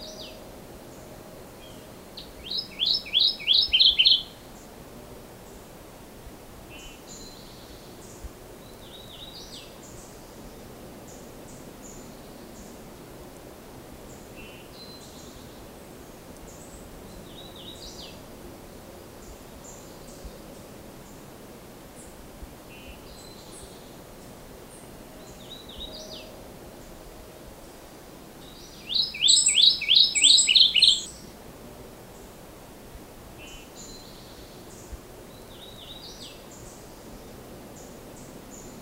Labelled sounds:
Kentucky Warbler (Geothlypis formosa)
- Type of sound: song